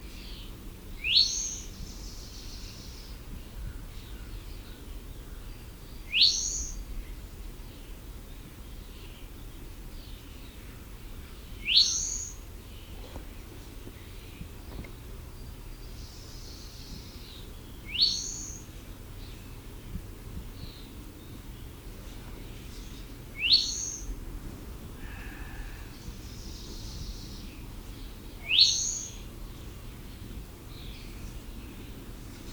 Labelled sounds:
Spotted Towhee (Pipilo maculatus)
- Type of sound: call
- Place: Templeton, San Luis Obispo, California, United States
- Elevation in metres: 260
- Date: 2006-05-20